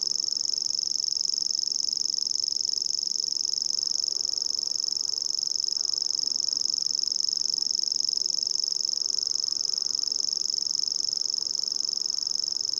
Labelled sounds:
Common Grasshopper Warbler (Locustella naevia)
- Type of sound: song